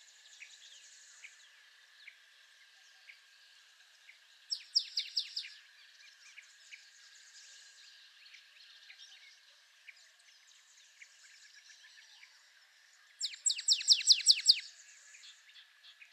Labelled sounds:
Canyon Towhee (Melozone fusca)
- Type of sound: song